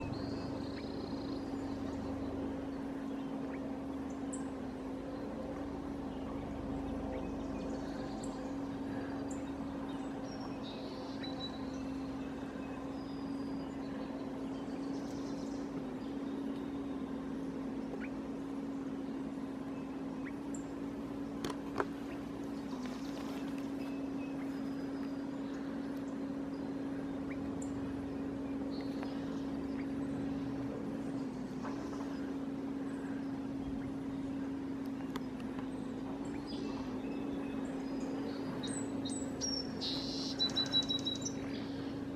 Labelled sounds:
Swainson's Thrush (Catharus ustulatus)
- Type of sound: call
- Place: San Francisco Peninsula (near Pacifica), San Mateo County, California, United States
- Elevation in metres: 140
- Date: 2020-04-19 10:24